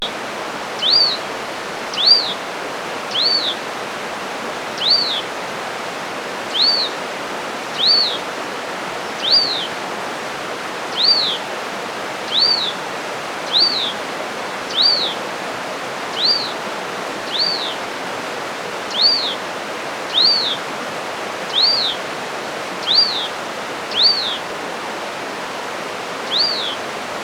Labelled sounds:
Hutton's Vireo (Vireo huttoni)
- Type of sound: song
- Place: Prescott National Forest (near Mayer), Yavapai County, Arizona, United States
- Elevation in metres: 1800
- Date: 2015-03-07 10:30
- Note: Natural Vocalization